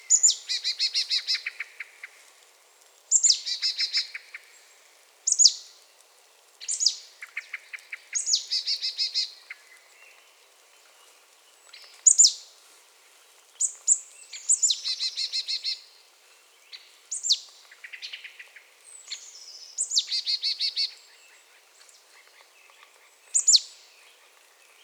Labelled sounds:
Marsh Tit (Poecile palustris)
- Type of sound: alarm call, call
- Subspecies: palustris
- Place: Włodawa (near Wlodawa), włodawski, lubelskie, Poland
- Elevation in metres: 170
- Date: 2019-03-20 09:00